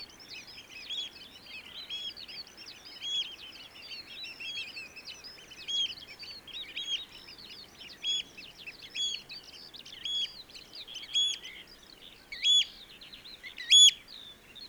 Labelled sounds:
Eurasian Oystercatcher (Haematopus ostralegus)
- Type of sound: call, song
- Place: Steart Marshes, Somerset, England, United Kingdom
- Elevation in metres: 10
- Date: 2020-06-15 19:56
- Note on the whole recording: "Kleep" calls from Oystercatchers flying past followed by simultaneous piping displays from two rival birds in the second half. Recorded with an Olympus LS-12 and Sennheiser ME66 loosely fixed to a hide. Moderately edited below 2000 Hz to reduce road noise